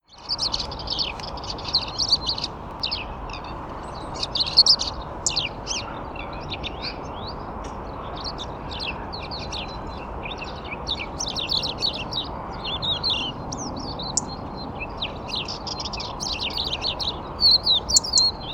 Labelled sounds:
Crested Lark (Galerida cristata)
- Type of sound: imitation, song
- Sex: male
- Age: adult
- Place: Corigliano Calabro, Province of Cosenza, Calabria, Italy
- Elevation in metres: 0
- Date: 2022-02-18 08:06